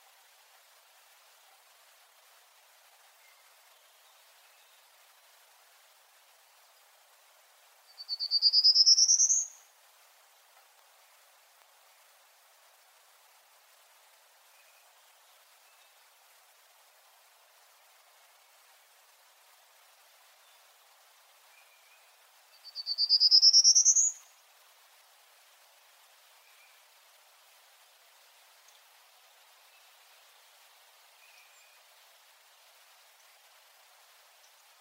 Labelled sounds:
Prairie Warbler (Setophaga discolor)
- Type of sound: song